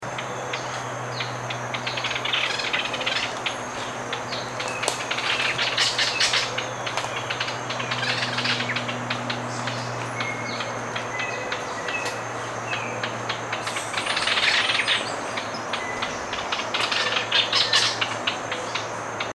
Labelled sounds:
Black-cheeked Ant Tanager (Habia atrimaxillaris)
- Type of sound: call
- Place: Puntarenas, Costa Rica
- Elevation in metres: 260
- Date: 2019-07-26 06:30